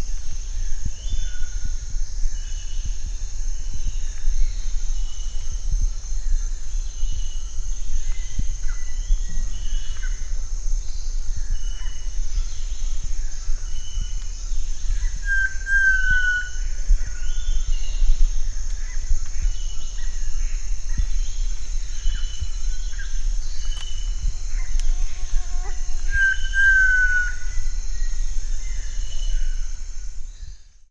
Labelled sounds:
Ochre-striped Antpitta (Grallaria dignissima)
- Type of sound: song